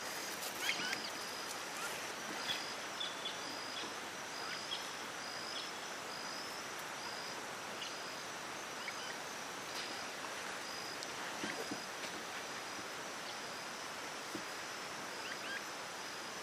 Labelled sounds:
Pied Plover (Hoploxypterus cayanus)
- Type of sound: call
- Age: adult
- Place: Monte Alegre Rio Paranã-Comunidade Sucuri-Bocão, Brazil
- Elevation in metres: 340
- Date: 2023-03-24 18:33
- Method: in the hand